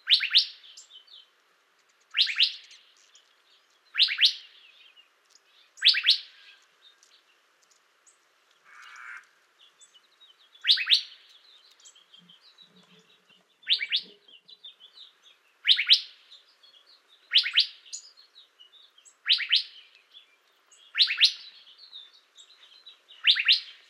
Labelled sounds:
Curve-billed Thrasher (Toxostoma curvirostre)